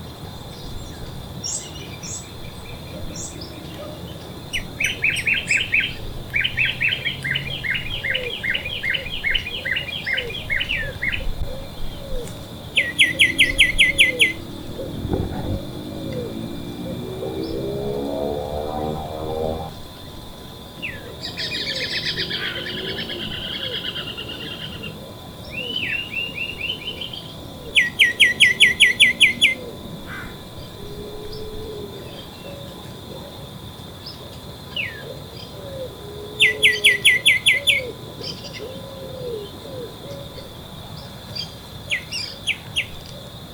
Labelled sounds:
White-winged Becard (Pachyramphus polychopterus)
- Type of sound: song